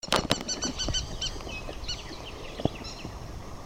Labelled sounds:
River Lapwing (Vanellus duvaucelii)
- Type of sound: flight call
- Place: Nameri NP, India
- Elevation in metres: 190
- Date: 2016-04-27 16:00